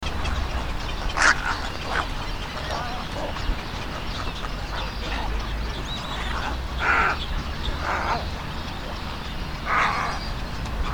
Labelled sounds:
Dimorphic Egret (Egretta dimorpha)
- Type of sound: call
- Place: Lac Tsarasaotra, Madagascar
- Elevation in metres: 1300
- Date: 2021-08-15 08:35
- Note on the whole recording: A variety of different call types, at a breeding colony. Including funny gurgling and honking calls